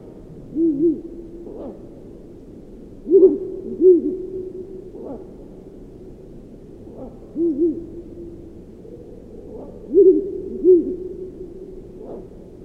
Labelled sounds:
Ural Owl (Strix uralensis)